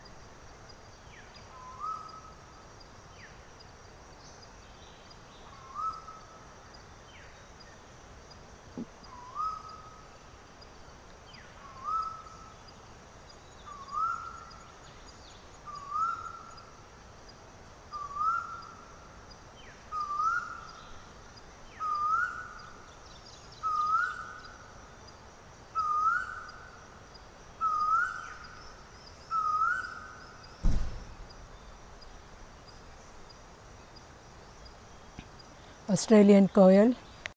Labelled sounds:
Pacific Koel (Eudynamys orientalis)
- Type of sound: song